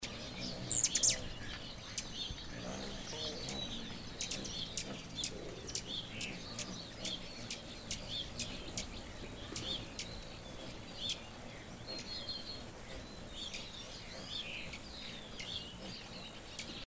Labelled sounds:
Rufous Hummingbird (Selasphorus rufus)
- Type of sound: call
- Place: Portal, Arizona, United States
- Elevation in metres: 1400
- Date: 2011-07-15 12:58